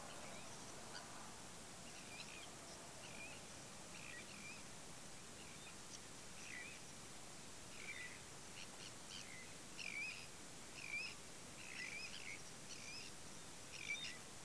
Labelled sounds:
Sandwich Tern (Thalasseus sandvicensis)
- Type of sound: nocturnal flight call
- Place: Ballycotton, County Cork, Ireland
- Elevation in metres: 0
- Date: 2022-08-03 02:00